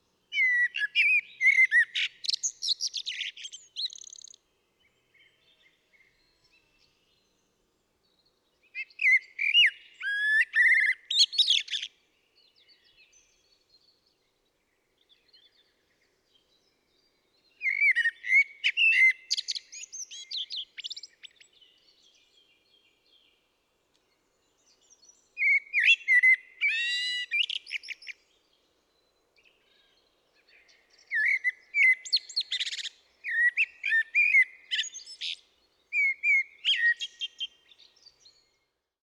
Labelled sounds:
Common Blackbird (Turdus merula)
- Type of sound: song